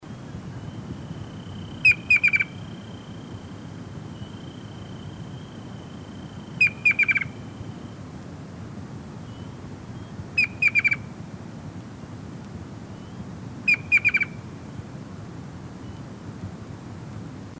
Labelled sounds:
Equatorial Antpitta (Grallaria saturata)
- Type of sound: song
- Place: Tungurahua: nw-slope of Volcán Tungurahua, Ecuador
- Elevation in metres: 2800
- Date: 1987-06-07